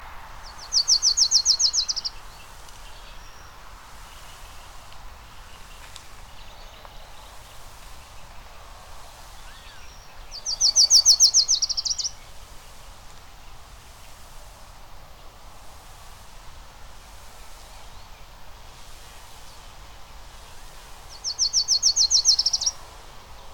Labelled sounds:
Lucy's Warbler (Leiothlypis luciae)
- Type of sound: song
- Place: Percha Dam State Park, New Mexico, United States
- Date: 1998-05-29 07:00
- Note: ID certainty 100%. (Archiv. tape 76 side A track 5 seq. A)